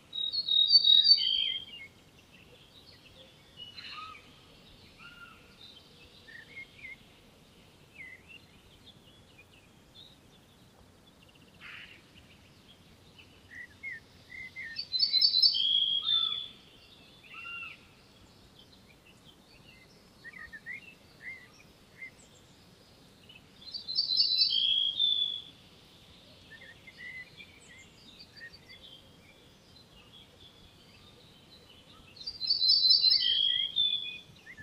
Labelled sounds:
Ortolan Bunting (Emberiza hortulana)
- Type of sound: song